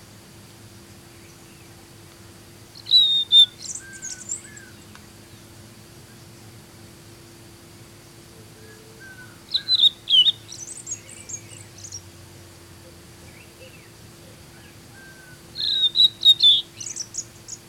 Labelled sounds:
Andean Slaty Thrush (Turdus nigriceps)